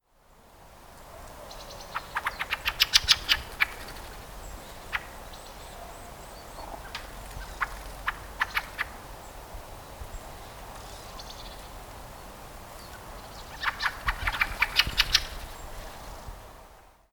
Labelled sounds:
Fieldfare (Turdus pilaris)
- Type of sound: call
- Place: Tychy, Tychy, śląskie, Poland
- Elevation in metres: 260
- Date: 2019-01-07 15:00
- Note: High pass filter 600 Hz